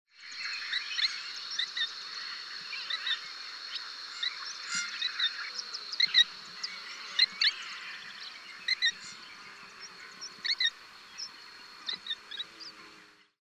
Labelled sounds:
Quailfinch (Ortygospiza atricollis)